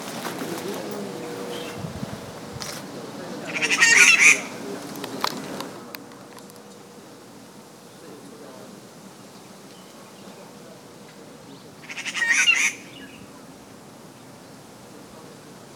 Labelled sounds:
Grey Treepie (Dendrocitta formosae)
- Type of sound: song
- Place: Taiwan, Tainan City
- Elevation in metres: 20
- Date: 2010-11-23 13:59
- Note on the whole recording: Sony PCM M10